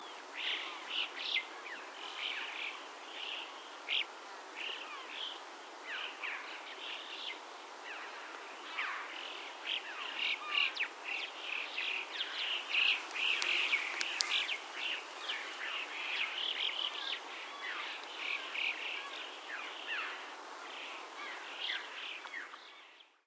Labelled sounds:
Alpine Chough (Pyrrhocorax graculus)
- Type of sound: call, flight call
- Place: Lées-Athas, Pyrénées-Atlantiques, Nouvelle-Aquitaine, France
- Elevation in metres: 1500
- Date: 2020-07-25 13:30